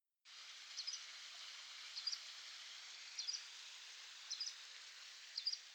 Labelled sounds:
Hume's Leaf Warbler (Phylloscopus humei)
- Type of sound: call
- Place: Brandholmens reningsverk, Nyköping, Sweden
- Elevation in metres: 1
- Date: 2010-01-01 11:15